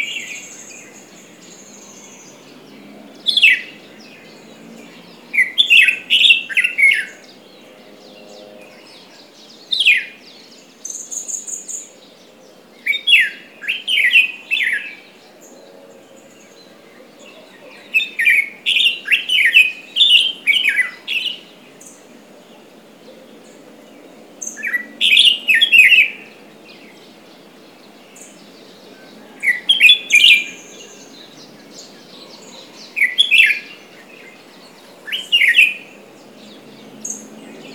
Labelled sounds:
Red-whiskered Bulbul (Pycnonotus jocosus)